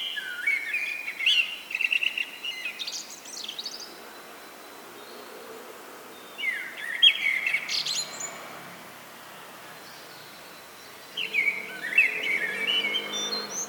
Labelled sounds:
Common Blackbird (Turdus merula)
- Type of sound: song